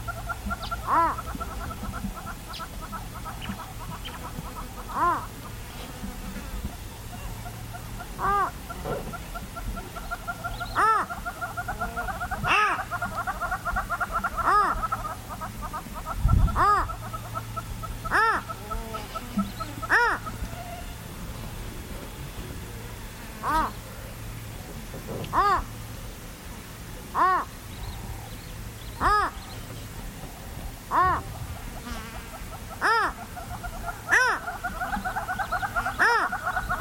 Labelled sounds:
Purple Roller (Coracias naevius)
- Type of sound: call
- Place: Borakalalo, North West, South Africa
- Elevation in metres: 1000
- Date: 2015-09-18 13:30
- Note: Bird seen calling from the top of a telephone pole in early spring in a very dry season. It is the "ha" calls in between the babblers